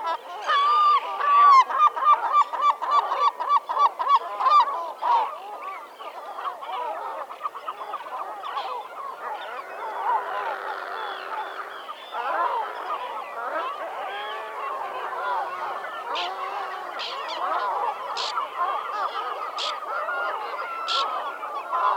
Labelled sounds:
Vega Gull (Larus vegae)
- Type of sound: call